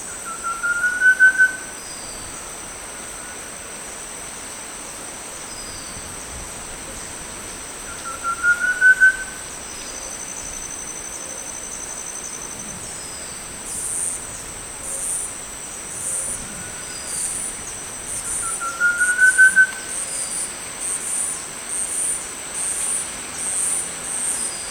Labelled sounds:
Thicket Antpitta (Hylopezus dives)
- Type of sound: song